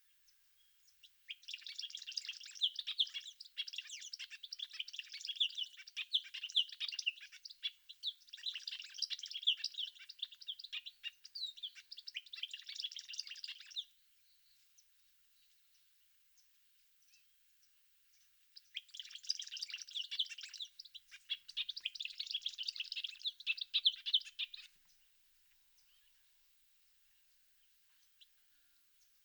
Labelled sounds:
Elegant Euphonia (Chlorophonia elegantissima)
- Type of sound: song